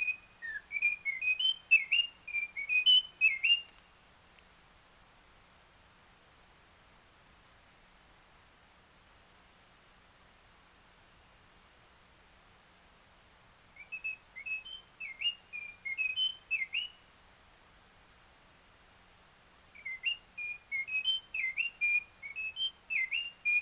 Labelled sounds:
Munchique Wood Wren (Henicorhina negreti)
- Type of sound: song